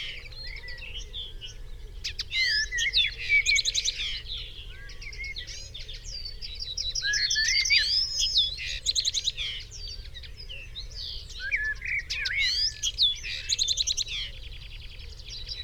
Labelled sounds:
Yellowhammer (Emberiza citrinella)
- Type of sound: song